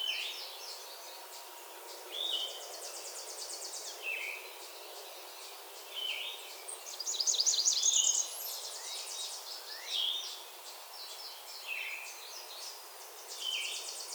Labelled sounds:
Blackburnian Warbler (Setophaga fusca)
- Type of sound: song